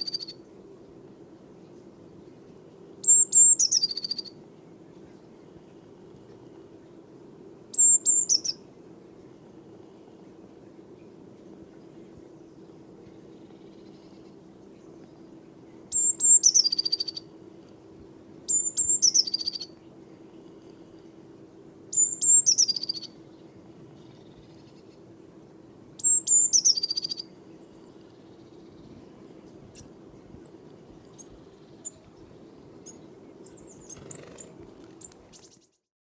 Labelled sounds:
Eurasian Blue Tit (Cyanistes caeruleus)
- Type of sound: song